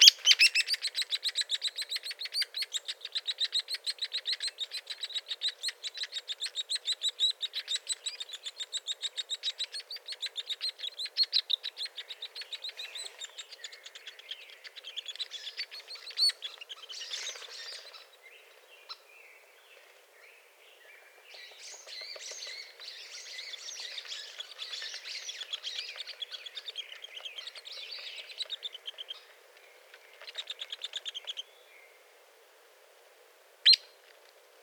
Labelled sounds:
Arizona Woodpecker (Leuconotopicus arizonae)
- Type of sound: begging call